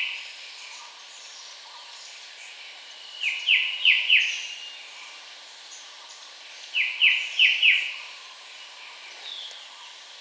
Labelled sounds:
Blyth's Shrike-babbler (Pteruthius aeralatus)
- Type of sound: song